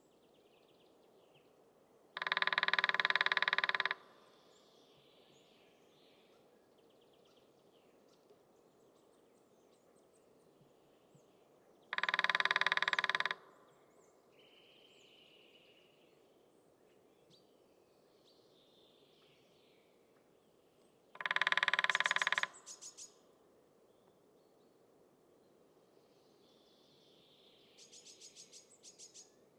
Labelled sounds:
Lesser Spotted Woodpecker (Dryobates minor)
- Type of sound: drumming